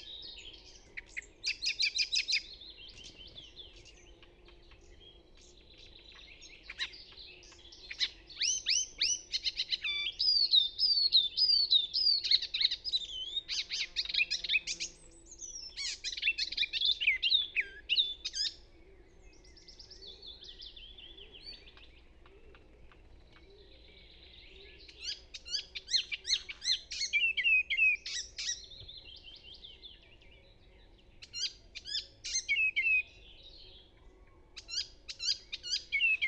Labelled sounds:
Icterine Warbler (Hippolais icterina)